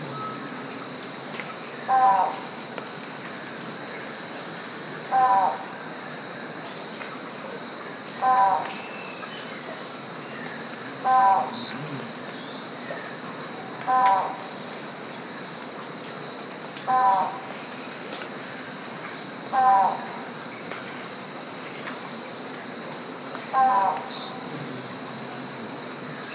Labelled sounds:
Broad-billed Motmot (Electron platyrhynchum)
- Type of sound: song
- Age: adult
- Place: East of Los Indios, Federico Roman, Pando Department, Bolivia
- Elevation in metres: 160
- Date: 2021-08-25 17:07